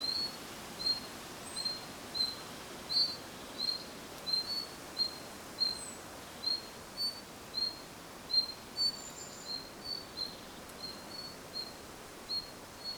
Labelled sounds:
Thrush Nightingale (Luscinia luscinia)
- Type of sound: call
- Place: Neretas pagasts, Nereta Municipality, Latvia
- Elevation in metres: 100
- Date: 2017-06-25 14:30